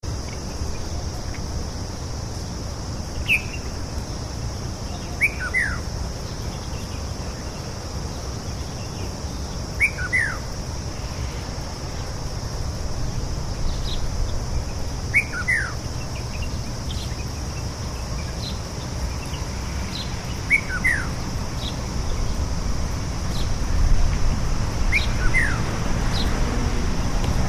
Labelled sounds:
Red-vented Bulbul (Pycnonotus cafer)
- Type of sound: call
- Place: Mushreef Palace Gardens, United Arab Emirates
- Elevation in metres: 10
- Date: 2014-06-18 18:30
- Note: Two birds, one vocalising, in low trees in urban park